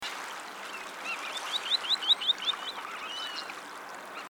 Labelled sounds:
Spotted Sandpiper (Actitis macularius)
- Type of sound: flight call
- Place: Bahía la Ventosa, Salina Cruz, Oaxaca, Mexico
- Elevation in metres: 10
- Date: 2015-03-23 17:06